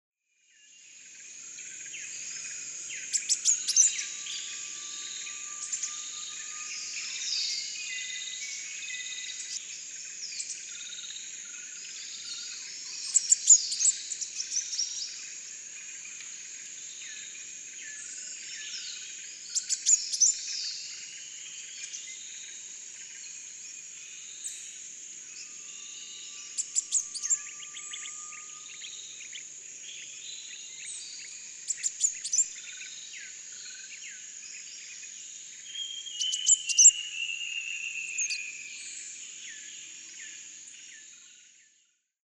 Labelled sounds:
Crimson Sunbird (Aethopyga siparaja)